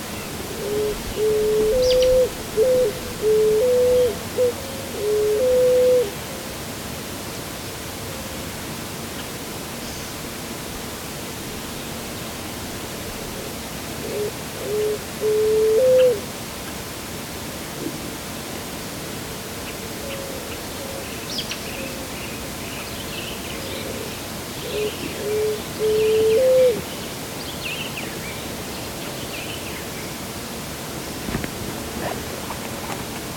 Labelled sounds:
West Peruvian Dove (Zenaida meloda)
- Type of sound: song